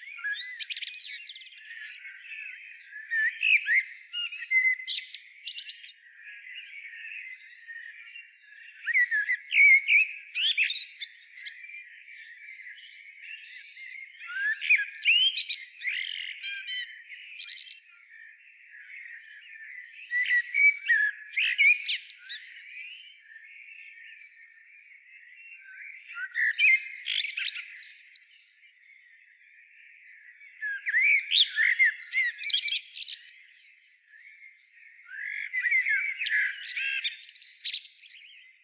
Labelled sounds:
Common Blackbird (Turdus merula)
- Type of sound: song